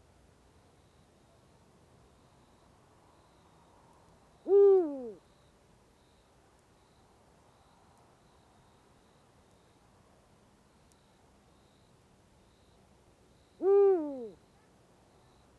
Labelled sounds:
Eurasian Eagle-Owl (Bubo bubo)
- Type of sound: song